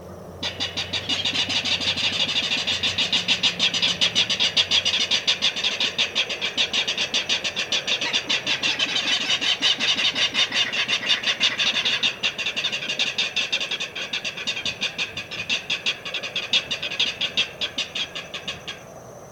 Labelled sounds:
Mangrove Rail (Rallus longirostris)
- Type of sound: call
- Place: Estero Santa Cruz, Sonora, Mexico
- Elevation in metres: 0
- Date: 2014-05-15 19:00